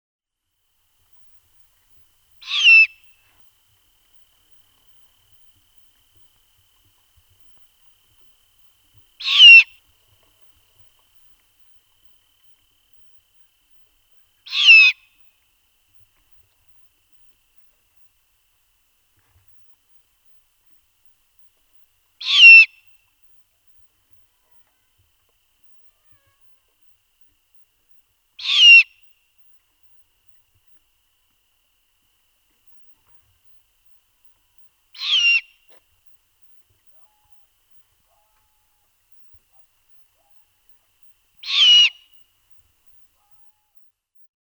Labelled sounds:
Great Horned Owl (Bubo virginianus)
- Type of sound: scream
- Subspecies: lagophonus
- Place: Umptanum Rd, Kittitas Co., Washington, United States
- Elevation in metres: 884
- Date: 2010-08-16 23:45